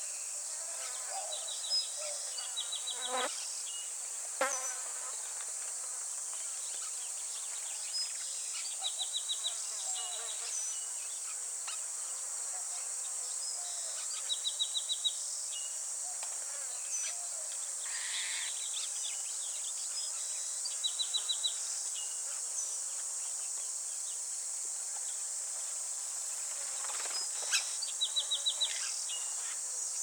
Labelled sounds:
Canyon Towhee (Melozone fusca)
- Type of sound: call